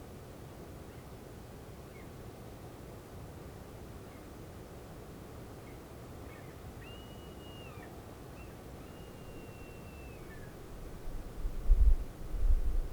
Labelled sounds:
Common Gull (Larus canus)
- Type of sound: nocturnal flight call
- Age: adult
- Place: Scaldwell, Northamptonshire, United Kingdom
- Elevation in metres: 110
- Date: 2021-03-11 22:46
- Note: Zoom H1 and parabolic